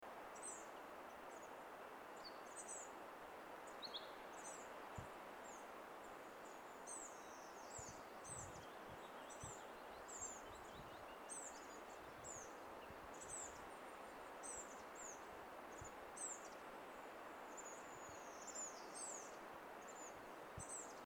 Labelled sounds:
European Crested Tit (Lophophanes cristatus)
- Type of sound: call
- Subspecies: scoticus
- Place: Highland, Scotland, United Kingdom
- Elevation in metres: 240
- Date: 2011-06-01 17:00